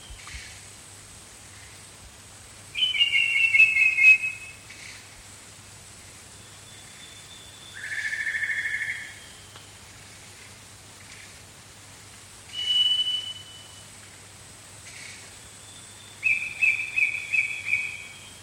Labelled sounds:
Lawrence's Thrush (Turdus lawrencii)
- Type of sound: song